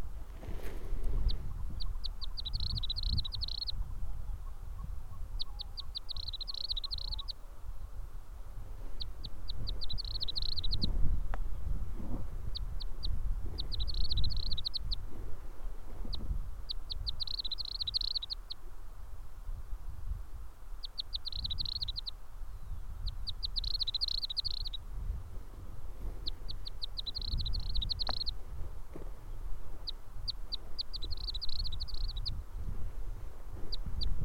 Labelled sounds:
Buff-winged Cinclodes (Cinclodes fuscus)
- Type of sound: song